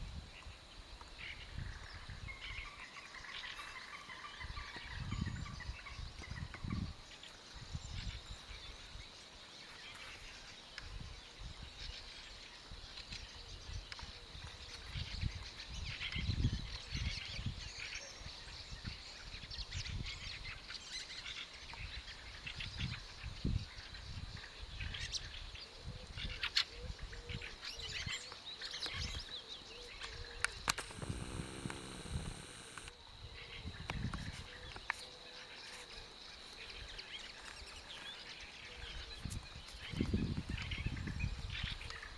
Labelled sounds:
Fieldfare (Turdus pilaris)
- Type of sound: song